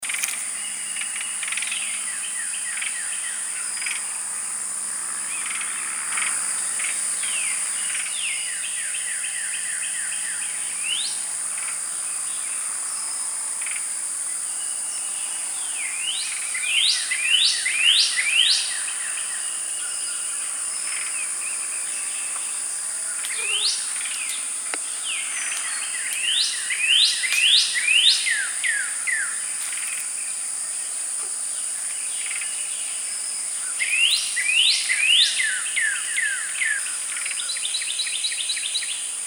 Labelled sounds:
Red-headed Woodpecker (Melanerpes erythrocephalus)
- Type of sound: call
- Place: Farr Park, E Baton Rouge Parish, Louisiana, United States
- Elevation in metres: 20
- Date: 2012-03-25 10:35
- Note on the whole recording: Natural calls from an adult bird (same as in XC97365) sitting about 20m up in a water oak in wooded park